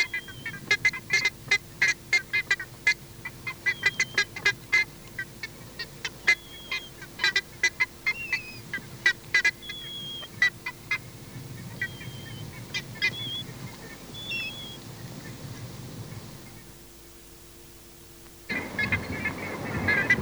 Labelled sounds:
Black-faced Ibis (Theristicus melanopis)
- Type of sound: flight call